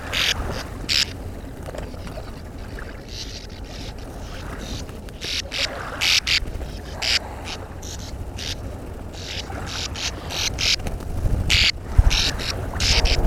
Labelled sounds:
Sand Martin (Riparia riparia)